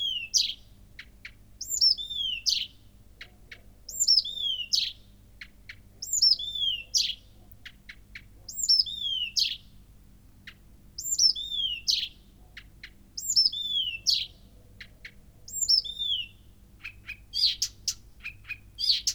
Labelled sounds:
Blyth's Reed Warbler (Acrocephalus dumetorum)